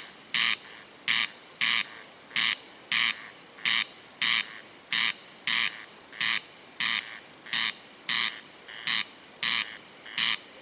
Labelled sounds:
Corn Crake (Crex crex)
- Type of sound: song